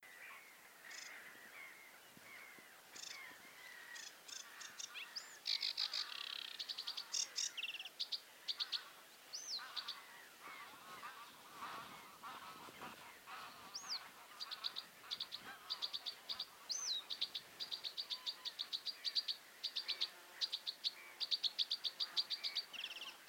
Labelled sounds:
Sedge Warbler (Acrocephalus schoenobaenus)
- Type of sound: song
- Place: Haastrecht, Vlist, Zuid-Holland, Netherlands
- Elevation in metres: 0
- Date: 2020-04-11 16:00